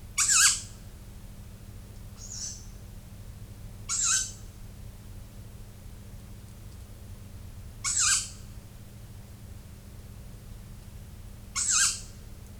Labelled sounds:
Tawny Owl (Strix aluco)
- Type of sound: begging call